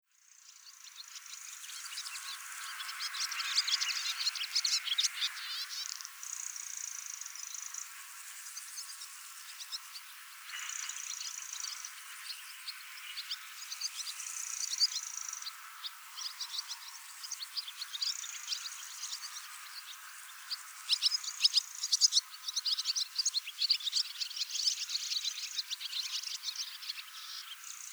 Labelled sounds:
Barn Swallow (Hirundo rustica)
- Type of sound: Song in flight, flight call
- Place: Naturpark Stromberg-Heuchelberg, Baden-Württemberg, Germany
- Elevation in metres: 220
- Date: 2014-08-04
- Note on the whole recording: Meadows. Late morning